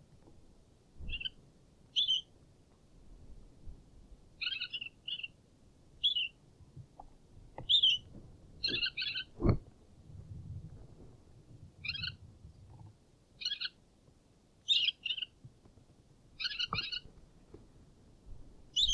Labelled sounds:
Asian Crimson-winged Finch (Rhodopechys sanguineus)